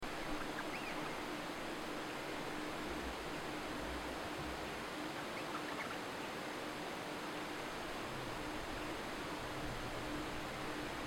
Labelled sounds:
Crimson Rosella (Platycercus elegans)
- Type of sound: call
- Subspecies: flaveolus
- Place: Hattah-Kulkyne NP, Australia
- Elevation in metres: 60
- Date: 2016-08-13 15:00